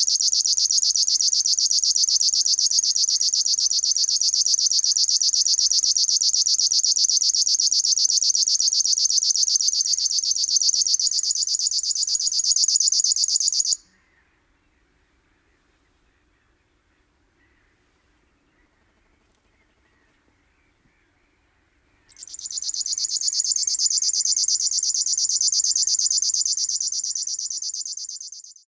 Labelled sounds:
River Warbler (Locustella fluviatilis)
- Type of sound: song